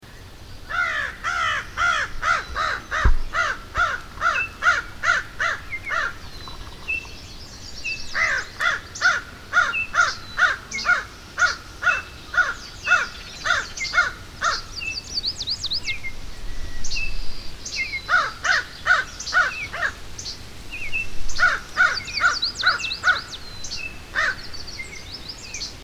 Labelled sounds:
American Crow (Corvus brachyrhynchos)
- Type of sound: km south of Fishing Lake, SK call
- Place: Canada
- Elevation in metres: 3
- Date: 2013-06-04 09:53